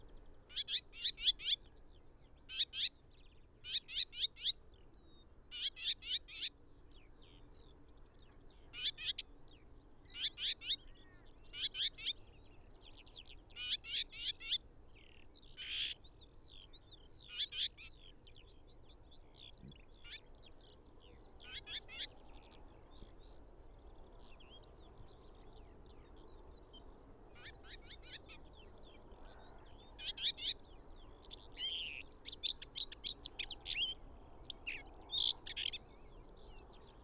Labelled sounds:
Common Whitethroat (Curruca communis)
- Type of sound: call, song
- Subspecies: communis
- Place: Ryedale District, (near West Lutton), North Yorkshire, England, United Kingdom
- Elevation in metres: 100
- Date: 2019-04-23 06:35
- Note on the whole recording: Whitethroat call ... song ... not filtered ... parabolic ... background noise